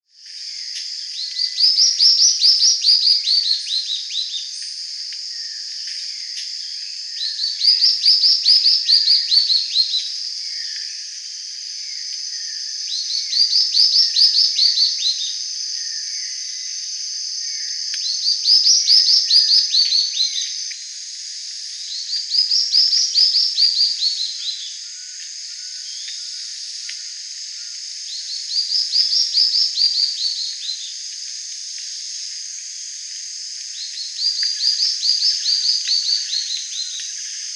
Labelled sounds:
Spot-backed Antbird (Hylophylax naevius)
- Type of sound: song
- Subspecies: theresae
- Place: La Selva lodge, Napo, Ecuador
- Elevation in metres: 200
- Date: 1992-12-23
- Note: ID certainty 100%. (Archiv. tape 22 side A track 46 seq. A)